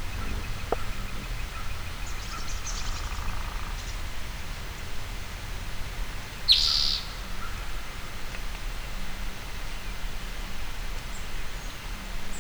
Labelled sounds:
Spotted Towhee (Pipilo maculatus)
- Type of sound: song